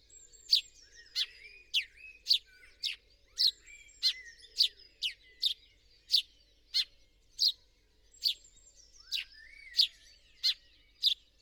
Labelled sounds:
House Sparrow (Passer domesticus)
- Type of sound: call